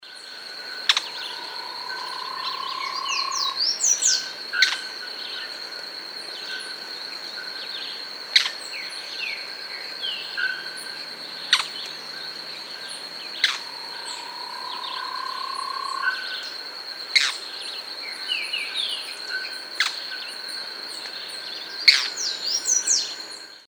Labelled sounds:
Canebrake Groundcreeper (Clibanornis dendrocolaptoides)
- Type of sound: call
- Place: Brazil Estrada da Graciosa, Paraná state, Brazil
- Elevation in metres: 875
- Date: 2002-12-02 06:44